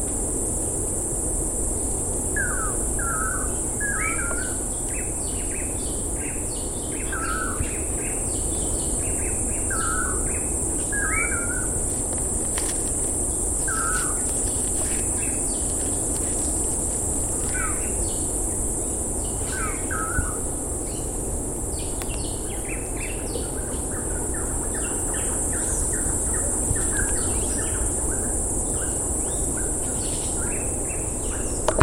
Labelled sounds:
Lance-tailed Manakin (Chiroxiphia lanceolata)
- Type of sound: song